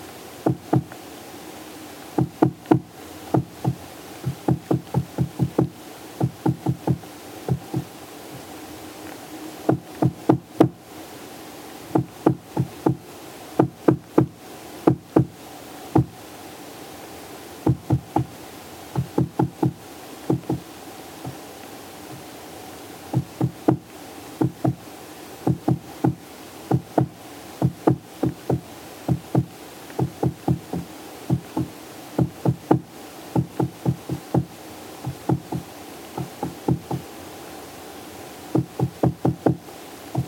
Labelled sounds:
Black Woodpecker (Dryocopus martius)
- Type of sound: drumming